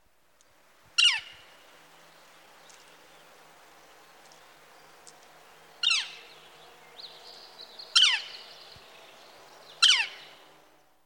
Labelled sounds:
Northern Flicker (Colaptes auratus)
- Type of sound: call, contact call
- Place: Crippen Park (near Bowen Island), Metro Vancouver, British Columbia, Canada
- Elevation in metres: 40
- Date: 1984-05-21 10:00